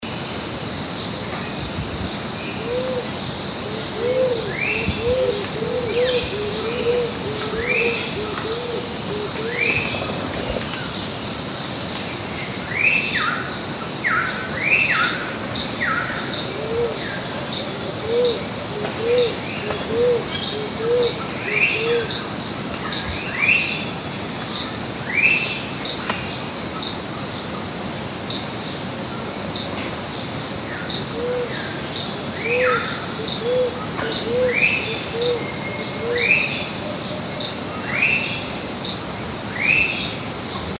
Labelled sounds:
White-headed Fruit Dove (Ptilinopus eugeniae)
- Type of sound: song
- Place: lower Baranaigasi Ridge, Makira, Solomon Islands
- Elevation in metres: 350
- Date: 2006-12-05 06:00
- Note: Not seen. Tape ref. A 350-352, 381-386